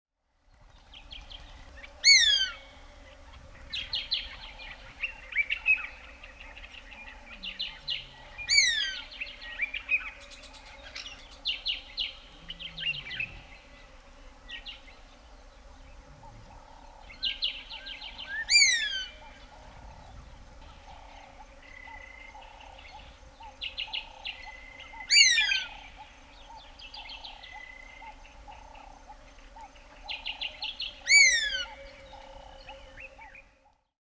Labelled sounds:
Lizard Buzzard (Kaupifalco monogrammicus)
- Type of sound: call
- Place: Kafue National Park, Zambia
- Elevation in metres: 1100
- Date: 2023-08-24 07:00